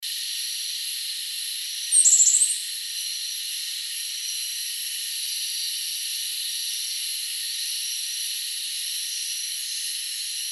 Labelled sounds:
Yellow-breasted Flowerpecker (Prionochilus maculatus)
- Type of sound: song
- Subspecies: maculatus
- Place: Kubah National Park, nr Park HQ, Sarawak, Malaysia
- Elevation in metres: 180
- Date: 2014-02-19 16:23
- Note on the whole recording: Probably the same bird as XC196804